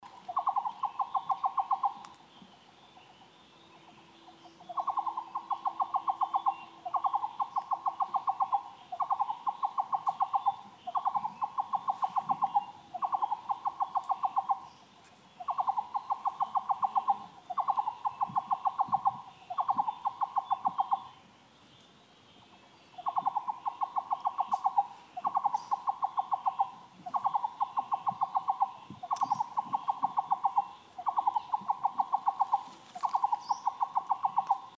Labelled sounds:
Chinese Barbet (Psilopogon faber)
- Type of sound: song
- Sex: male
- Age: adult
- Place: Liuxi He, Conghua, Guangdong Province, China
- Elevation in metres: 260
- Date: 2010-03-23 10:34